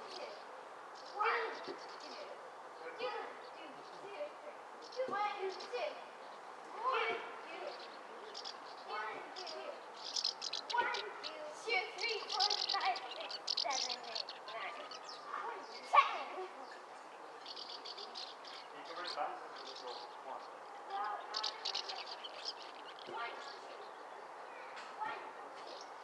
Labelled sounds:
Common House Martin (Delichon urbicum)
- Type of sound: flight call